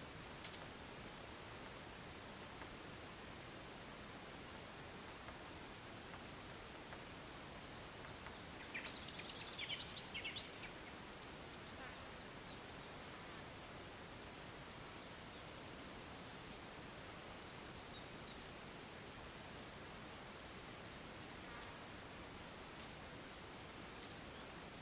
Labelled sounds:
Long-tailed Tit (Aegithalos caudatus)
- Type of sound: call